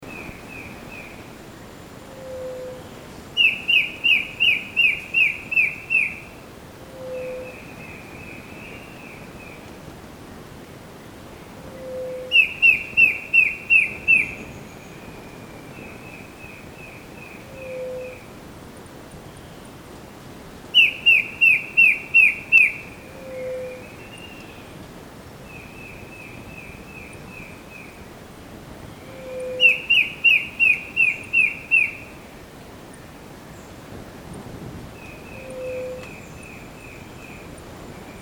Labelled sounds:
Black-headed Antbird (Percnostola rufifrons)
- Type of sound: song
- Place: Brownsberg Natuurpark, Brokopondo, Suriname
- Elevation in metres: 480
- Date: 2016-02-04 11:30